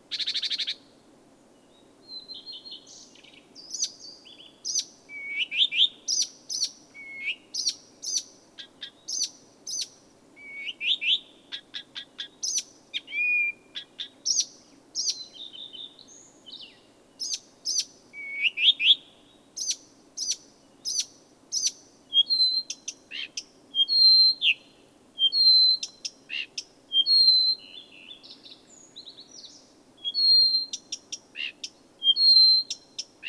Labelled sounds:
Blyth's Reed Warbler (Acrocephalus dumetorum)